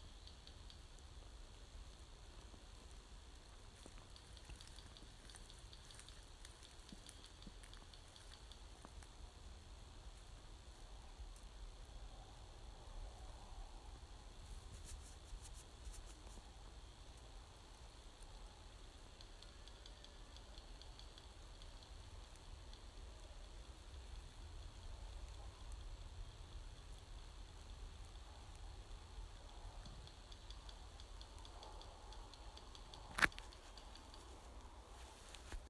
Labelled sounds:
Yellow Rail (Coturnicops noveboracensis)
- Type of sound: song